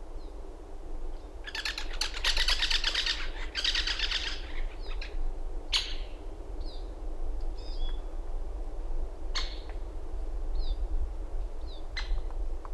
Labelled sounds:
Great Spotted Woodpecker (Dendrocopos major)